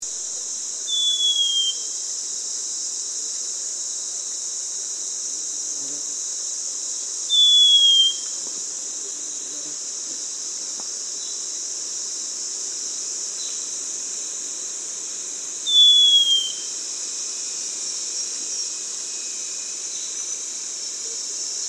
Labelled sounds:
Eyebrowed Wren-Babbler (Napothera epilepidota)
- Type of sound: song
- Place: Namdapha, India
- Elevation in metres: 400